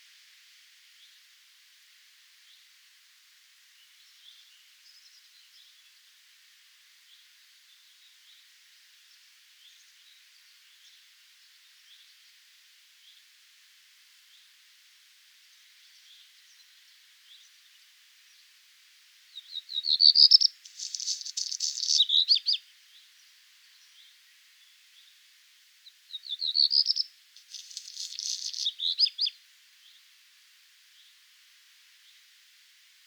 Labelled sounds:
Black Redstart (Phoenicurus ochruros)
- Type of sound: song